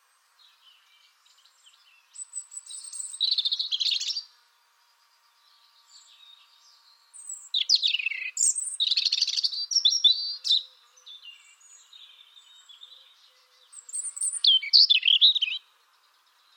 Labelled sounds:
European Robin (Erithacus rubecula)
- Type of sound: song